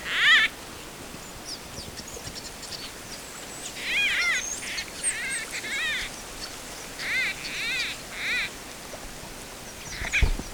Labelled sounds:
White-fronted Bee-eater (Merops bullockoides)
- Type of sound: call
- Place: Kilombero river (sailing on the river), near Ifakara bridge, Ulanga, Morogoro Region, Tanzania
- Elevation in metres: 245
- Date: 2019-06-29 14:07